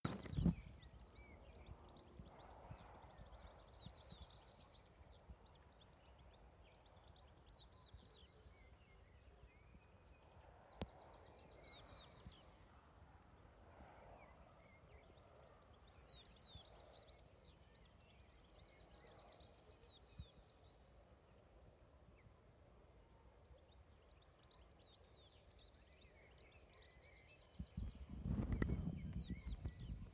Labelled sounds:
Crested Lark (Galerida cristata)
- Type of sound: song
- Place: Plaça Vila VNG - Catalunya, Spain
- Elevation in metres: 20
- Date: 2020-05-26 21:01